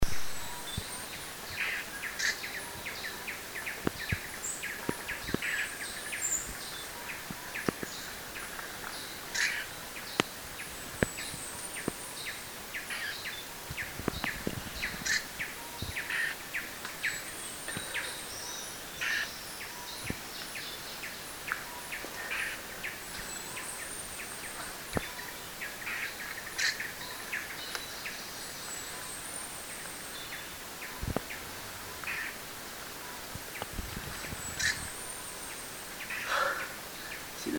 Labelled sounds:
Common Bush Tanager (Chlorospingus flavopectus)
- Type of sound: call, song
- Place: Reserva Natural Los Portales, Gachantivá, Boyacá, Colombia
- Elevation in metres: 2600
- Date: 2018-01-13 06:32